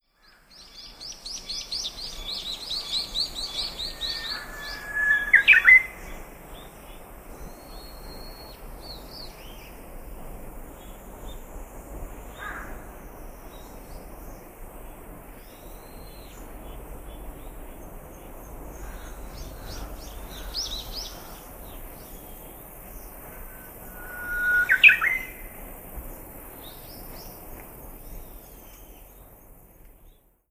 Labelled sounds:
Japanese Bush Warbler (Horornis diphone)
- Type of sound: song
- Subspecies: restrictus
- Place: Kunigami, Okinawa Prefecture, Japan
- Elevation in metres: 150
- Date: 2014-08-27 15:30